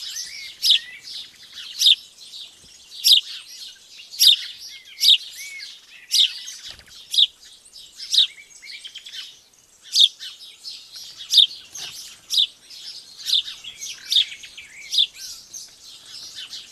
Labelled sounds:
House Sparrow (Passer domesticus)